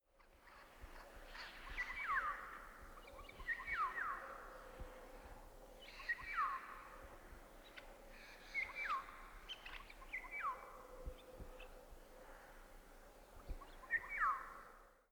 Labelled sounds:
Eurasian Jay (Garrulus glandarius)
- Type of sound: call, flight call
- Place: Haaslava Parish, Tartumaa, Estonia
- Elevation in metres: 70
- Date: 2019-03-13 10:30
- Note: Golden Oriole imitation. Same flock as the recording XC461608